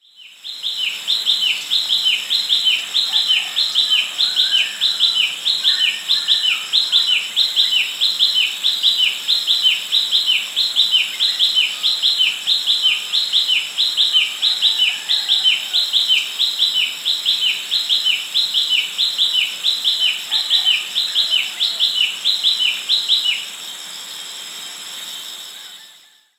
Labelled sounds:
Little Spiderhunter (Arachnothera longirostra)
- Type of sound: song
- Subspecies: buettikoferi
- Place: Papar, Bahagian Pantai Barat, Sabah, Malaysia
- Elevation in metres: 260
- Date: 2011-11-04 10:00